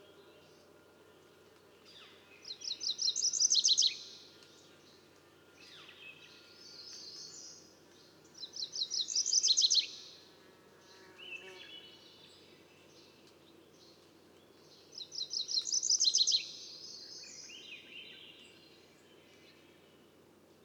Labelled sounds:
MacGillivray's Warbler (Geothlypis tolmiei)
- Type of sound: song